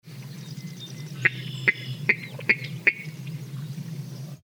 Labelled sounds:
Virginia Rail (Rallus limicola)
- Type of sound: call
- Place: Baie-du-Febvre, Nicolet-Yamaska, Québec, Canada
- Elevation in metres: 10
- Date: 2017-05-27 08:55
- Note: Foraging at water's edge (see XC390231). Habitat: freshwater marsh